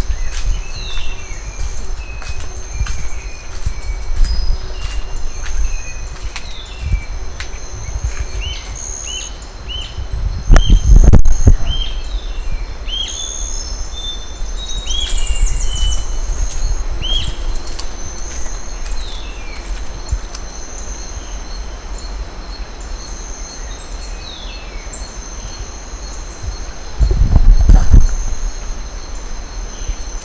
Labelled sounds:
Northern Nightingale-Wren (Microcerculus philomela)